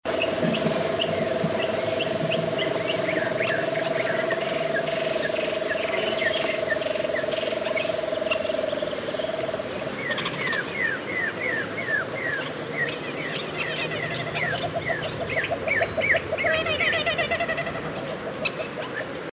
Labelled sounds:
Lesser Nighthawk (Chordeiles acutipennis)
- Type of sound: call
- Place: Howard Ranch, Sacramento County, California, United States
- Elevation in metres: 120
- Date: 2018-05-17 12:37
- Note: series of trills, and chortles grading into bleats (all terminology as per Pieplow 2017) during interaction between two LENIs in an open oak savanna setting